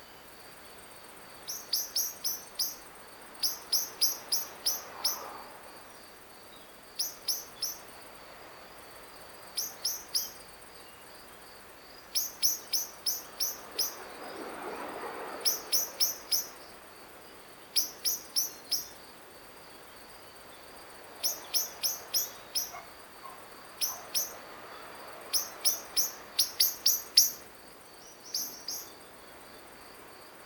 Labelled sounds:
Common Blackbird (Turdus merula)
- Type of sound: call
- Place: O Morrazo (near Beluso), Pontevedra, Galicia, Spain
- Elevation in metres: 20
- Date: 2023-05-14 22:06